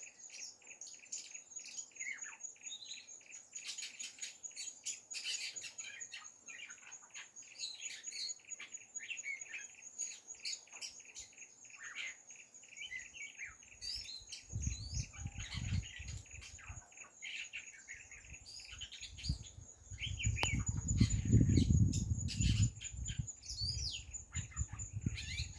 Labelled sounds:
Mocking Cliff Chat (Thamnolaea cinnamomeiventris)